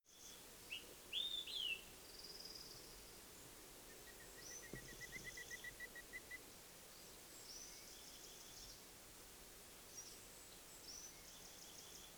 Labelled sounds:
Olive-sided Flycatcher (Contopus cooperi)
- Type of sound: song
- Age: adult
- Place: Mount Douglas Park, Vancouver Island (near Victoria), Capital, British Columbia, Canada
- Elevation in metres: 200
- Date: 1981-05-23 09:00
- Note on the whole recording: Mono recording using 18-inch parabola with bass roll-off. Analog recording using cassette tape